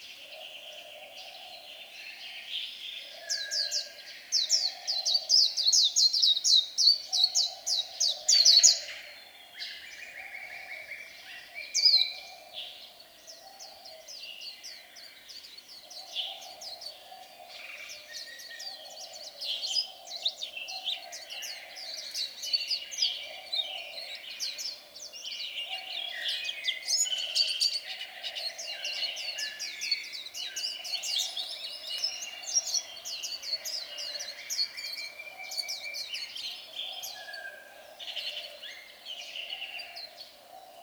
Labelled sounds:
Swinhoe's White-eye (Zosterops simplex)